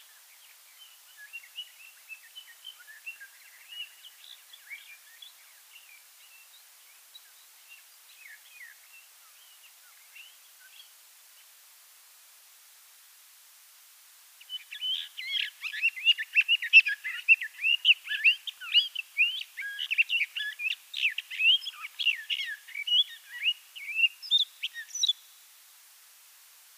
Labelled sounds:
Grey Thrasher (Toxostoma cinereum)
- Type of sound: song